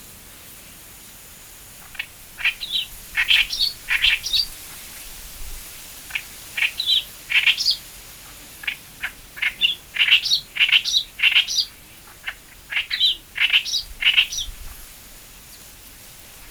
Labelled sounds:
Clamorous Reed Warbler (Acrocephalus stentoreus)
- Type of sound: song